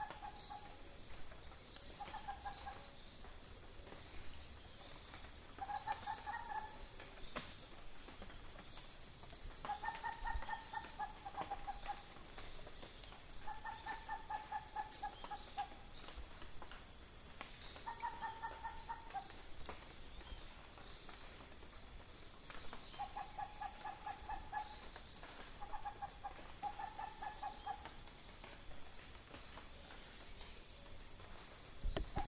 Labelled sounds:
Bare-faced Ibis (Phimosus infuscatus)
- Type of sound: call